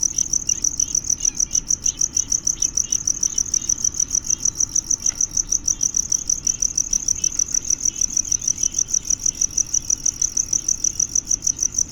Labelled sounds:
Indian House Cricket (Gryllodes sigillatus)